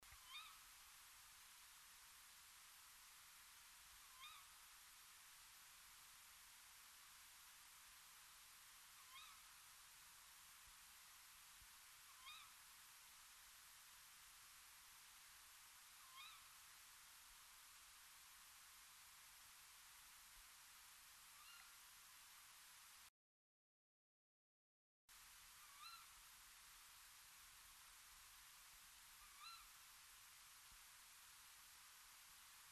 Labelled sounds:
Tawny Owl (Strix aluco)
- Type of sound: call
- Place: Haunstetter Wald, Schwaben, Bayern, Germany
- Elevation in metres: 500
- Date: 2017-02-27 19:30
- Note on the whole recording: Calling from point 164 in 2 parts, Owl Census 2017. Editing: High-pass filter, cutoff frequency 1kHz, some amplification. Equipment: Olympus WS-822 digital recorder with Audio-technica ATR 6550 shotgun